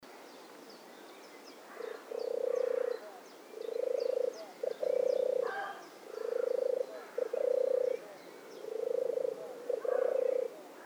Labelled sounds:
European Turtle Dove (Streptopelia turtur)
- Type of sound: call, song, some calls, song snippet
- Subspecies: turtur
- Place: Norfolk, England, United Kingdom
- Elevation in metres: 0
- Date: 2022-05-29 20:31